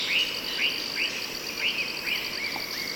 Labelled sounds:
Dark-capped Bulbul (Pycnonotus tricolor)
- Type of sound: call, song
- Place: Vikongwa camp and general area, Ndundulu, Udzungwa Mts, Tanzania
- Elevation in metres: 1385
- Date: 2018-11-02 08:58